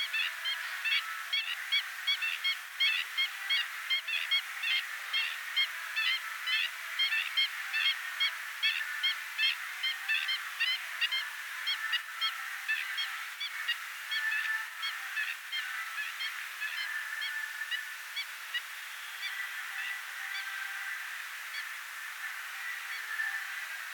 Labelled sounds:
Black-winged Stilt (Himantopus himantopus)
- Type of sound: nocturnal flight call